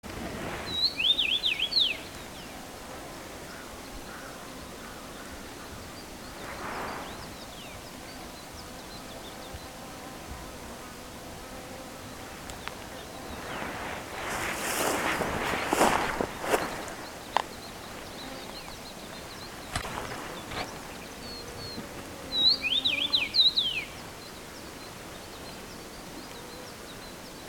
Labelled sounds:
Common Rosefinch (Carpodacus erythrinus)
- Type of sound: song
- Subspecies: grebnitskii
- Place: Khonuu, Momskiy Natsional'nyy Ulus, Respublika Sakha (Yakutiya), Russian Federation
- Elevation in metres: 200
- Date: 2021-06-07 09:00